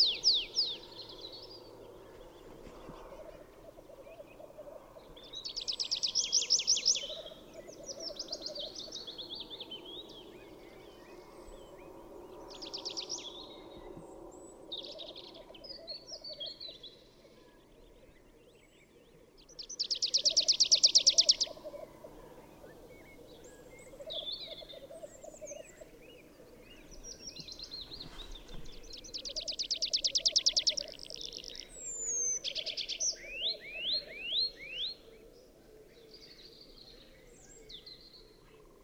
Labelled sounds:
Tree Pipit (Anthus trivialis)
- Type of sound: song